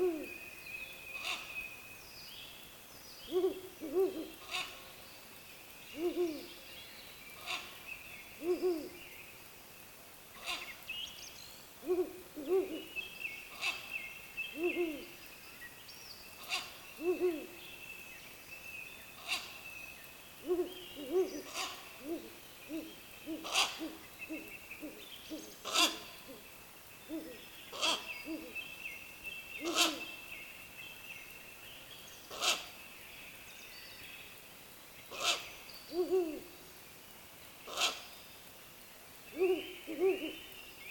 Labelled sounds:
Ural Owl (Strix uralensis)